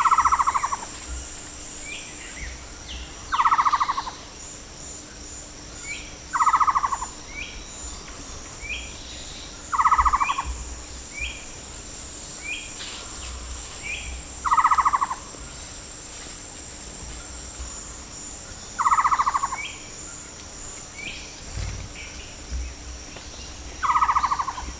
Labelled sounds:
Thrush-like Antpitta (Myrmothera campanisona)